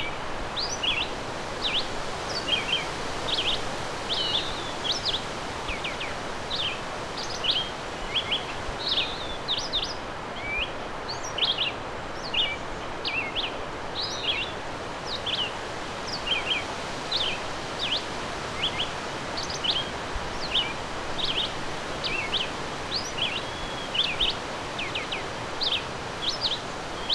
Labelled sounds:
Red-eyed Vireo (Vireo olivaceus)
- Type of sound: song